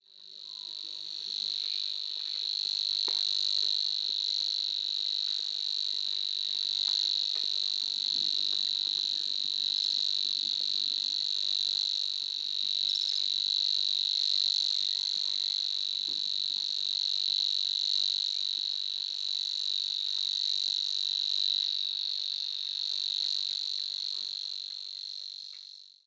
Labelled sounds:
Savi's Warbler (Locustella luscinioides)
- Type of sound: song
- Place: Bialowiesza marsh, Poland
- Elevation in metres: 150
- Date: 2005-05-17 16:00